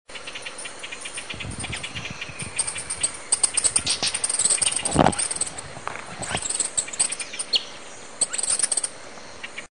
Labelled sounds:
Turquoise Tanager (Tangara mexicana)
- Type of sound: call
- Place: Tapajós National Forest, Brazil
- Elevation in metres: 70
- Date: 2001-06-10 17:30